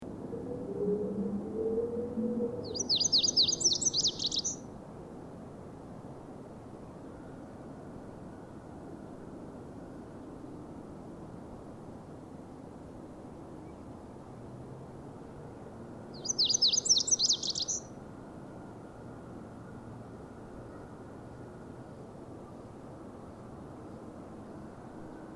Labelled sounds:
Lazuli Bunting (Passerina amoena)
- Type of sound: song
- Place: Eastside Bosque, So Valley, Bernalillo County, New Mexico, United States
- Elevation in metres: 1500
- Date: 2017-05-02 08:37
- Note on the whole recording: Foraging in multi-trunk Siberian elm about 12' tall at edge of a canal. Stayed mostly between mid-level and top. No other Lazuli Buntings seen or heard in the immediate area. Did one pass to reduce background noise of running water and traffic. Male in full breeding plumage. The morning was sunny, temp in the 50's, very light breeze